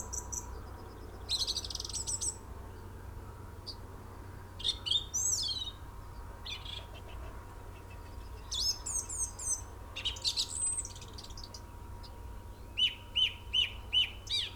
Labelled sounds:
Song Thrush (Turdus philomelos)
- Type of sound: song
- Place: Ryedale District (near Helperthorpe), North Yorkshire, England, United Kingdom
- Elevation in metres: 90
- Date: 2015-03-09 06:45